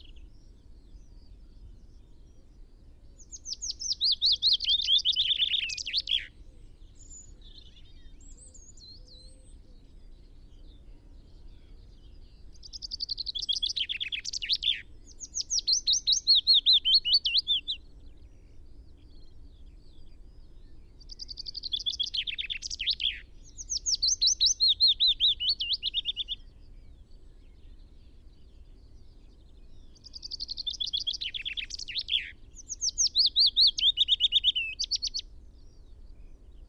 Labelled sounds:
Willow Warbler (Phylloscopus trochilus)
- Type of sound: song